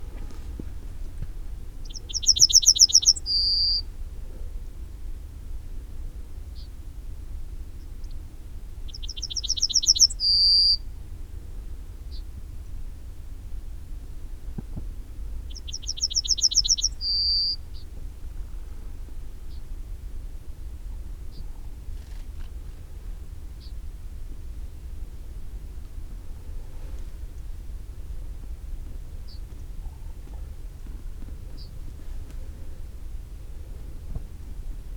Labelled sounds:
Yellowhammer (Emberiza citrinella)
- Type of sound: song
- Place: Ryedale District (near Helperthorpe), North Yorkshire, England, United Kingdom
- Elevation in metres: 80
- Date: 2013-03-05 07:39